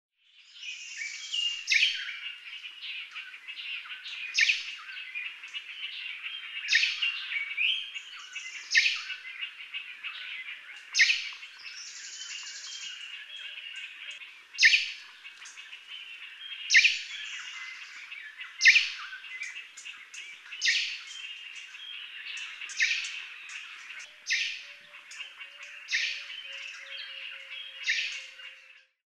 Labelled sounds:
Common Square-tailed Drongo (Dicrurus ludwigii)
- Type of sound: call
- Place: Kasanka National Park, Northern Province, Zambia
- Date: 2016-09-22 06:00